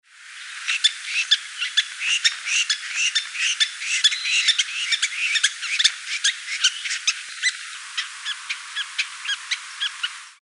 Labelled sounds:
White-fronted Woodpecker (Melanerpes cactorum)
- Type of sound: call
- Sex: male
- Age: juvenile
- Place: La Majadita, Valle Fértil, San Juan, Argentina
- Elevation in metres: 1100
- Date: 1999-01-10 07:00
- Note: Calls of one or two individuals (male and juvenile) in a tall cactus with several holes. The holes were probably excavated by the woodpeckers. This place is now a nature reserve